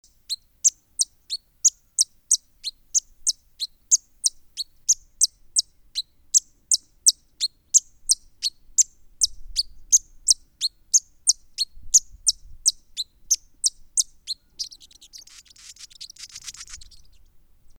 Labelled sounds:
White-vented Violetear (Colibri serrirostris)
- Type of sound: song
- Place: Guiné, Bahia, Brazil
- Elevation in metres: 1000
- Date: 2002-07-20 06:18
- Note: savanna with scattered bushes (cerrado campo sujo) - at least one other bird was singinging nearby